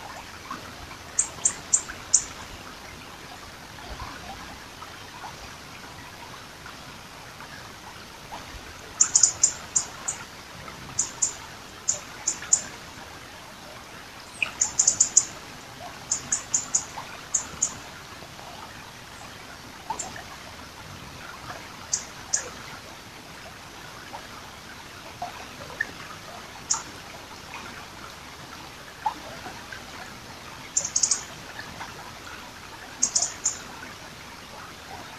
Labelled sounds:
European Robin (Erithacus rubecula)
- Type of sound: call